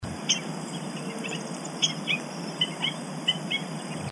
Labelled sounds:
Warbling Doradito (Pseudocolopteryx flaviventris)
- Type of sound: song
- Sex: male
- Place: Dique do Furadinho, Cubatão, São Paulo, Brazil
- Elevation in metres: 10
- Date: 2013-09-18 08:00